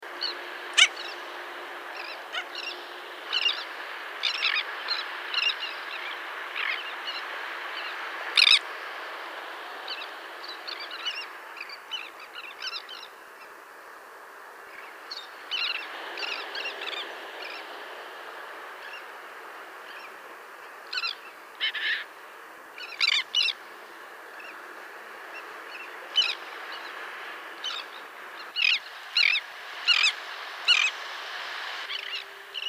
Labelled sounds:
Elegant Tern (Thalasseus elegans)
- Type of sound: call
- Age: adult
- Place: El Golfo de Santa Clara, Sonora, Mexico
- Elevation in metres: 0
- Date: 2021-05-21 15:42
- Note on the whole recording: flock calling on being flushed by a beach walker; interval shortened at 0:28 for a single bird; shortened at 0:32 for about 10 birds; shortened at 0:46 for calls from stream of single birds; shortened at 1:01, a flock of over 100 birds on the beach, flushing spontaneously (even the pelicans did not take off)